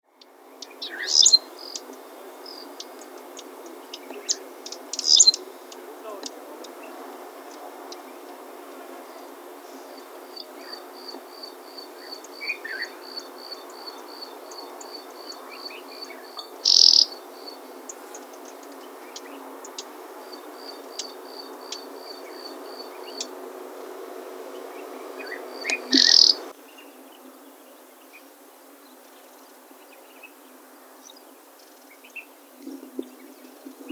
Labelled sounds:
Graceful Prinia (Prinia gracilis)
- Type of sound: call, song
- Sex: male
- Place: Yotvata, Hevel Eilot, Southern District, Israel
- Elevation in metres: 80
- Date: 2015-04-04 11:30
- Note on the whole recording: Some filtering - car and other engine noise removed. Rec: Røde NTG3/ZoomH6